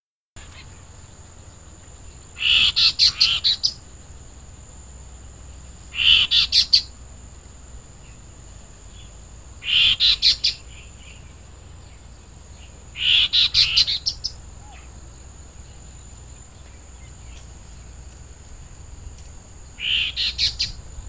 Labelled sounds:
Chestnut-capped Babbler (Timalia pileata)
- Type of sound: call
- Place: Tambon Ban Pao, Amphoe Mueang Lampang, Chang Wat Lampang, Thailand
- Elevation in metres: 280
- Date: 2020-07-18 11:00